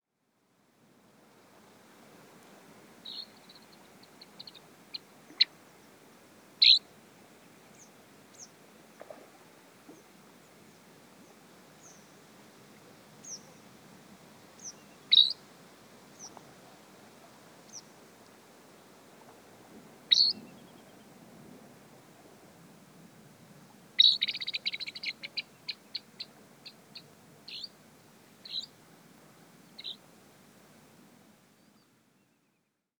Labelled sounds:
Broad-billed Sandpiper (Calidris falcinellus)
- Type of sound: call, flight call
- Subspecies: sibirica
- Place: Jiuduansha Wetland National Nature Reserve, Shanghai, China
- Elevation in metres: 0
- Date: 2023-09-08 12:26